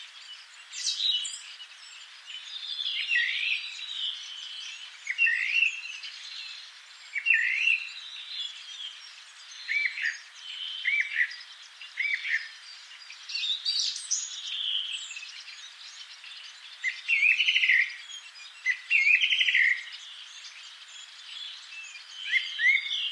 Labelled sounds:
Song Thrush (Turdus philomelos)
- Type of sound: song